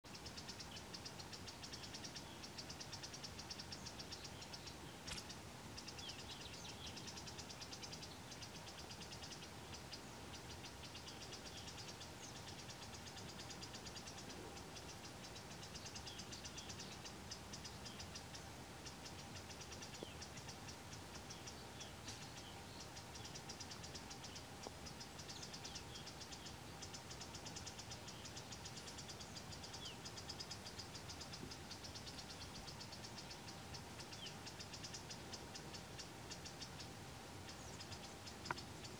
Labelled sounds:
Ruby-crowned Kinglet (Corthylio calendula)
- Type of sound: alarm call, call
- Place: Saltillo, Coahuila de Zaragoza, Mexico
- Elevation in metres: 2500
- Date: 2017-03-07 10:30